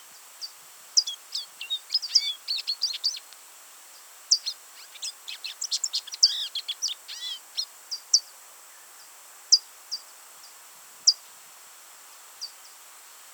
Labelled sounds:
Yellow-rumped Siskin (Spinus uropygialis)